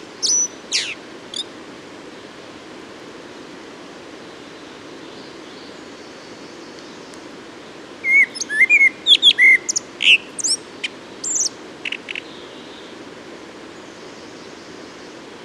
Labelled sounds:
Sichuan Thrush (Zoothera griseiceps)
- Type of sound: song